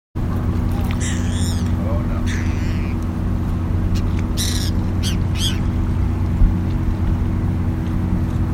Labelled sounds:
Bonaparte's Gull (Chroicocephalus philadelphia)
- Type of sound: call
- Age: adult
- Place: Edmonds, Snohomish County, Washington, United States
- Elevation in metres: 0
- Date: 2021-11-11 08:44
- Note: Recorded with Voice Record Pro on iPhone7, normalized to -3dB and converted to mp3. Beginning and end trimmed to remove noises by the recordist but otherwise no modifications. There were only a few Bonaparte's Gulls in the area, feeding on fish at the surface. One of the Gulls seemed to be chasing off any others that ventured into its area, giving these calls as it ran off the intruding Gull